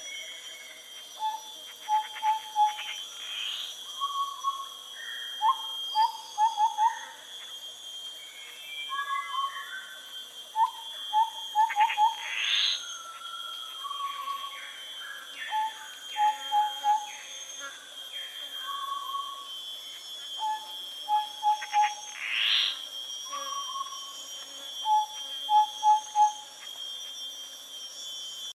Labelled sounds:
Fluffy-backed Tit-Babbler (Macronus ptilosus)